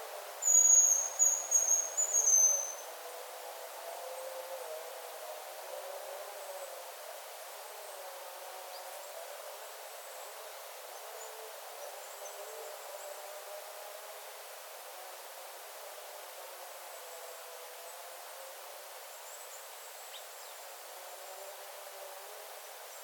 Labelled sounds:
Hazel Grouse (Tetrastes bonasia)
- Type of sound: song